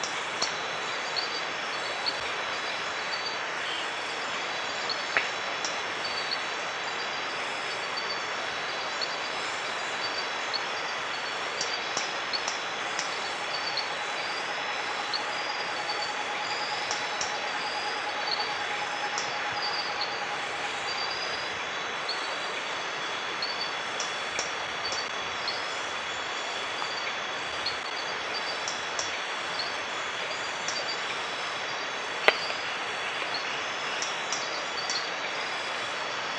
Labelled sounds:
Black-capped Screech Owl (Megascops atricapilla)
- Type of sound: song